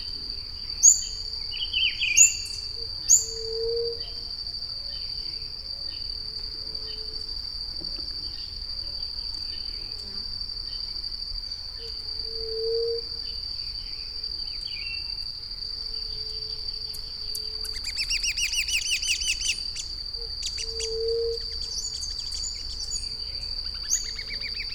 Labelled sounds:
Yellow-olive Flatbill (Tolmomyias sulphurescens)
- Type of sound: song